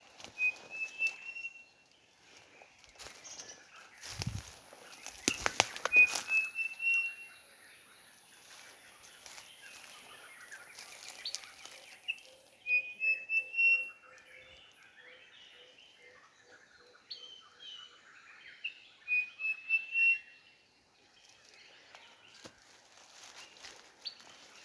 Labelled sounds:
Scaly-breasted Illadopsis (Illadopsis albipectus)
- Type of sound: call, song
- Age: adult
- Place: Minziro, Missenyi, Kagera Region, Tanzania
- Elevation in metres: 1200
- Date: 2021-01-22 01:30